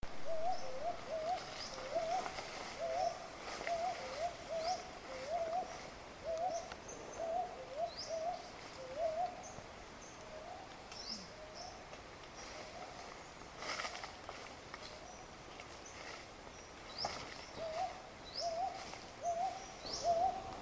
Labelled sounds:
Brown Hawk-Owl (Ninox scutulata)
- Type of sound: alarm call
- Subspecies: burmanica
- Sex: female, male
- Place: Tmat Boey, Preah Vihear Province, Cambodia
- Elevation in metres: 70
- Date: 2017-02-10 10:00
- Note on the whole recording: Part mono recording, in response to daytime playback which drew a strong response